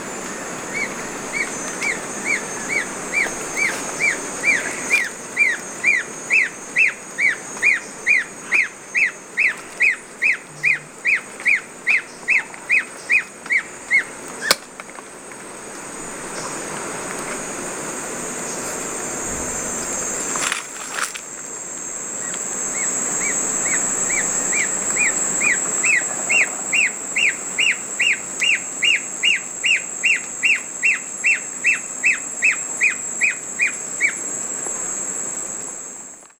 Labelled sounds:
Rufous-capped Nunlet (Nonnula ruficapilla)